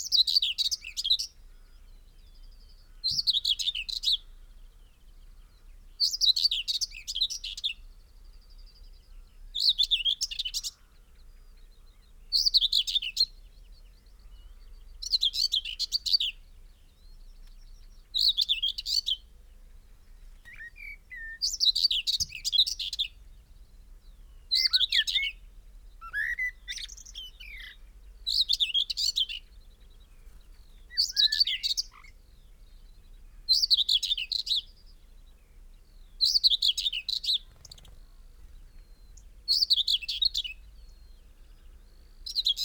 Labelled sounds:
Common Whitethroat (Curruca communis)
- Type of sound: song